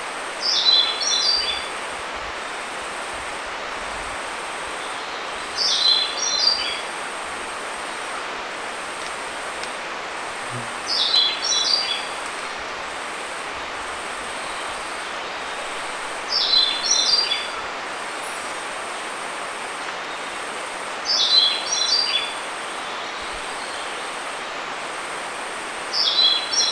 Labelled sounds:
Black-headed Nightingale-Thrush (Catharus mexicanus)
- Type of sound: song